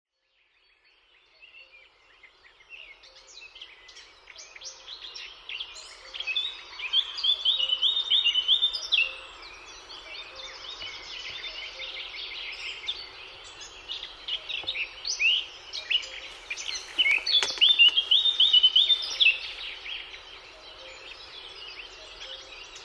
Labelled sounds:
Eurasian Blackcap (Sylvia atricapilla)
- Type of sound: song
- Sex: male
- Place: Backofen-Riedwiesen, Mannheim, Karlsruhe, Baden-Württemberg, Germany
- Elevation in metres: 90
- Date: 2017-05-16 05:30
- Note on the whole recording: Bird singing in a patch of bushes and smaller trees with rich undergrowth in a complex of moist meadows and riverine forest . Recording Equipment: 2 x Sennheiser MKH 20 in Crown SASS Housing, Sounddevices 702